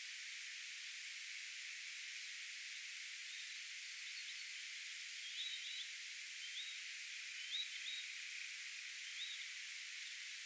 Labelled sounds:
Eurasian Siskin (Spinus spinus)
- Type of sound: call